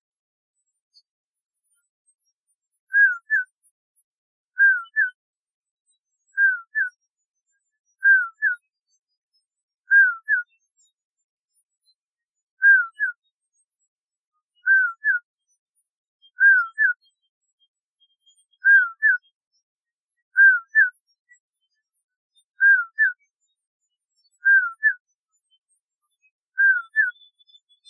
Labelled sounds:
Common Poorwill (Phalaenoptilus nuttallii)
- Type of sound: call, song
- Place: Tucson, Pima County, Arizona, United States
- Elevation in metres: 800
- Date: 2017-05-13 00:30
- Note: White noise filtered. No filtering in the frequency range of the bird. On the side of a hill with chaparral, saguaros, palo verde trees, jojoba bushes